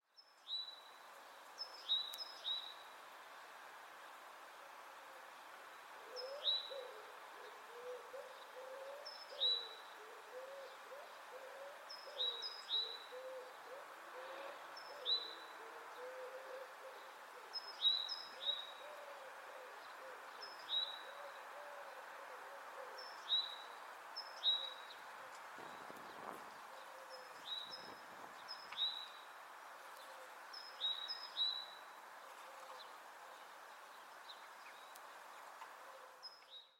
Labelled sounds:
Great Tit (Parus major)
- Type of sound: call
- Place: Brederolaan, Eindhoven, Noord-Brabant, Netherlands
- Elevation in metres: 20
- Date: 2023-01-31 10:03